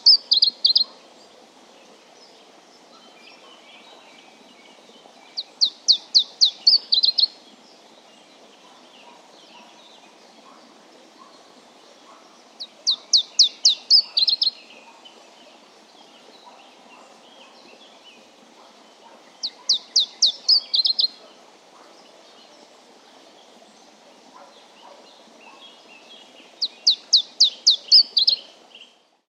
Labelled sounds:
Iberian Chiffchaff (Phylloscopus ibericus)
- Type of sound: song